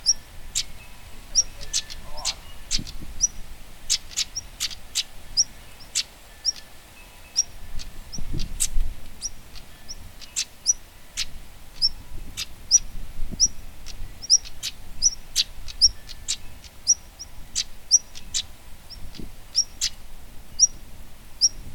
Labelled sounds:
European Stonechat (Saxicola rubicola)
- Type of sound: alarm call, call
- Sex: female, male
- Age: adult
- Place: Portrane, County Dublin, Ireland
- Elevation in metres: 0
- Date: 2021-06-19 19:00
- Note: Male & female stonechat close to nest, in Acer growing in dune system, calling together. I didn't realise until I spotted the male with food that they were close to the nest/fledglings. Noise reduction and minimum EQ applied